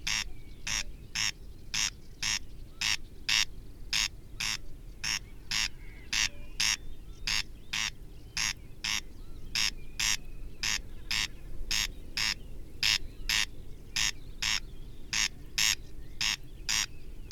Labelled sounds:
Corn Crake (Crex crex)
- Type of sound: song